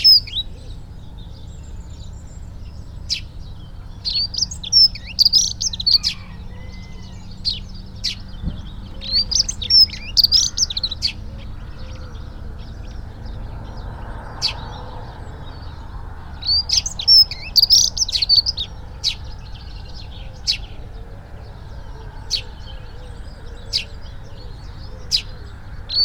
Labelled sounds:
Eurasian Tree Sparrow (Passer montanus)
- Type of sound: call